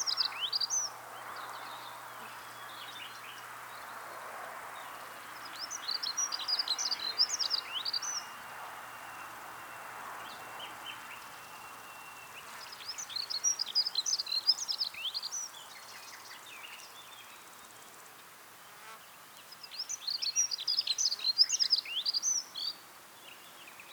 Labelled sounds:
Dunnock (Prunella modularis)
- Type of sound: song